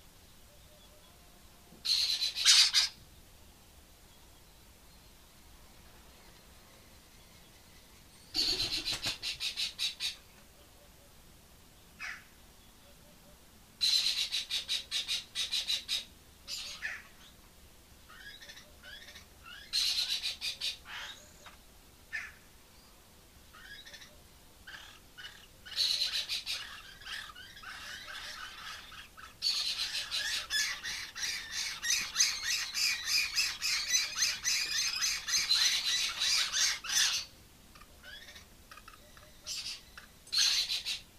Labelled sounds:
Lesser Kestrel (Falco naumanni)